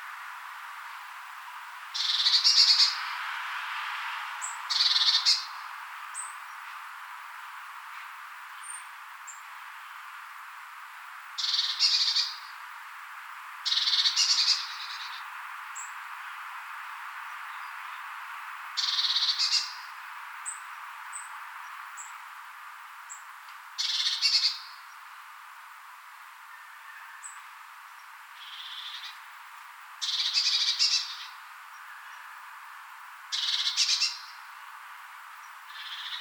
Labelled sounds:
Eurasian Blue Tit (Cyanistes caeruleus)